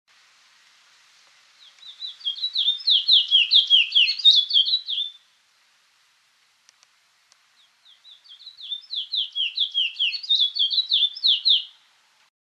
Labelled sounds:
Chestnut-bellied Seed Finch (Sporophila angolensis)
- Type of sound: song
- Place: Rio Uracoa Moriche palm grove, Monagas, Venezuela
- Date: 2003-08-04 16:00
- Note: ID certainty 100%. (Archiv. tape 176 side A track 2 seq. A)